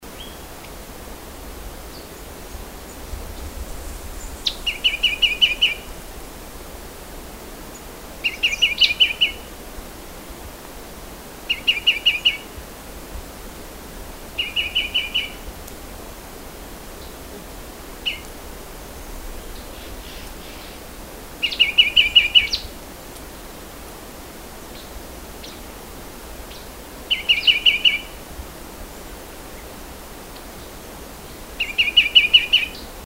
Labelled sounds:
White-tailed Nuthatch (Sitta himalayensis)
- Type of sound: song
- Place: Rhododendron forest, Vinyak, Uttarakhand, India
- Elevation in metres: 2300
- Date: 2011-03-04